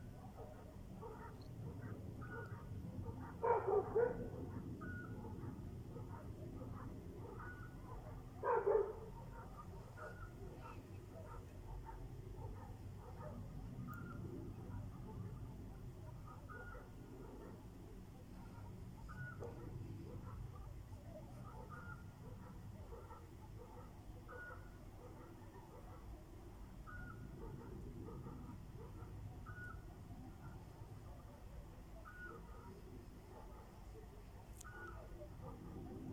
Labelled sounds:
Eurasian Scops Owl (Otus scops)
- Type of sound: call